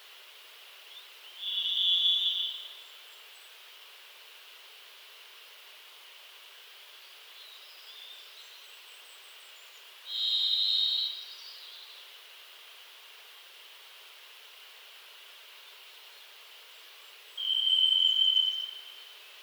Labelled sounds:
Varied Thrush (Ixoreus naevius)
- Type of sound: song